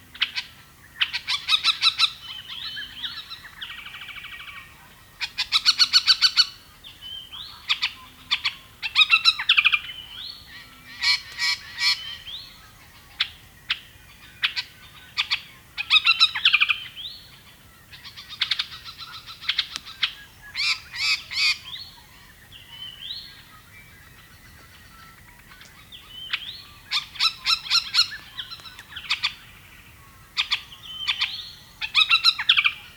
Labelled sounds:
Purple-gaped Honeyeater (Lichenostomus cratitius)